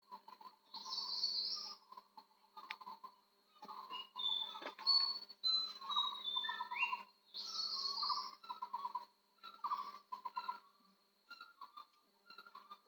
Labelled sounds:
White-throated Fantail (Rhipidura albicollis)
- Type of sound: song
- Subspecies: albicollis
- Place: Hainan, China
- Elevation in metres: 900
- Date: 2021-03-13 17:00